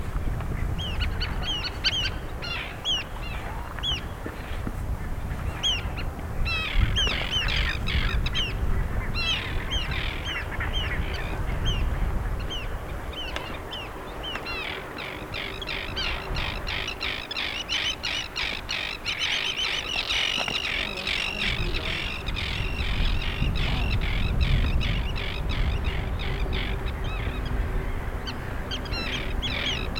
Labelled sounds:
Antarctic Tern (Sterna vittata)